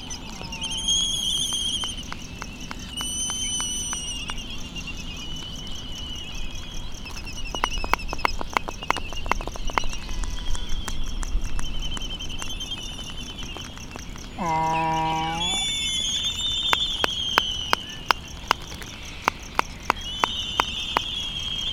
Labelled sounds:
Laysan Albatross (Phoebastria immutabilis)